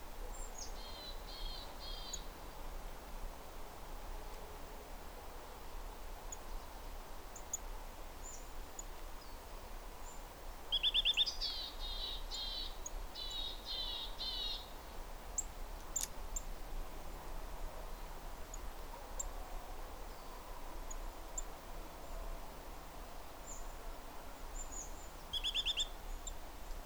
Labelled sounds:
Eurasian Nuthatch (Sitta europaea)
- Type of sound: call